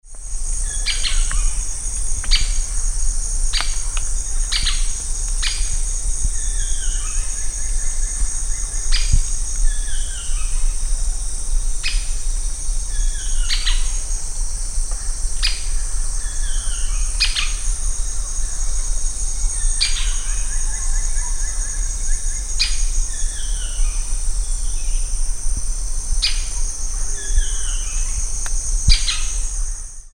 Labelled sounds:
Olive-backed Foliage-gleaner (Automolus infuscatus)
- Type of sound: call
- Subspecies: infuscatus
- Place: Amazon Manu Lodge, Madre de Dios, Peru
- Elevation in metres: 260
- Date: 2009-07-21 17:00